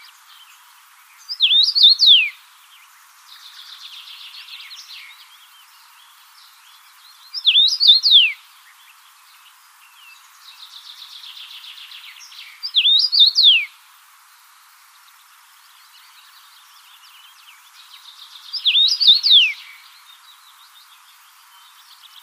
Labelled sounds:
Common Rosefinch (Carpodacus erythrinus)
- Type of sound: song
- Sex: male
- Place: Liminka, Oulu, Northern Ostrobothnia, Finland
- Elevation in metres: 10
- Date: 2016-05-28 12:00
- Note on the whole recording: 2nd cy male